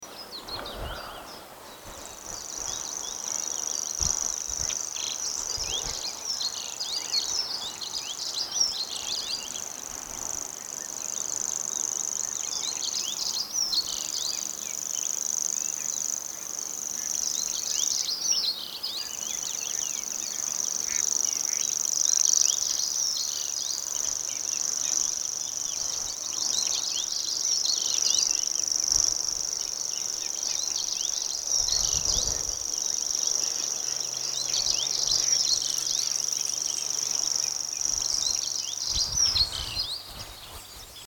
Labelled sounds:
Common Grasshopper Warbler (Locustella naevia)
- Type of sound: song
- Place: Vlinderbalgbos, Lauwersmeer, Groningen, Netherlands
- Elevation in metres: 0
- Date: 2010-04-07